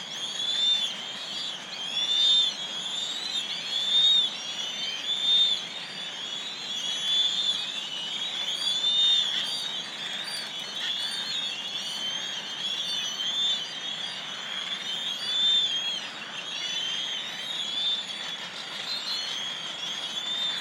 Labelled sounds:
Lesser Noddy (Anous tenuirostris)